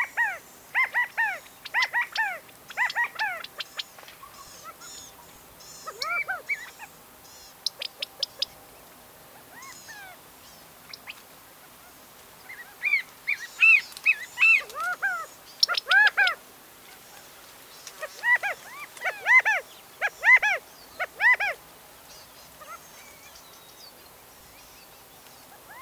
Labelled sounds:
California Quail (Callipepla californica)
- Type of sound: call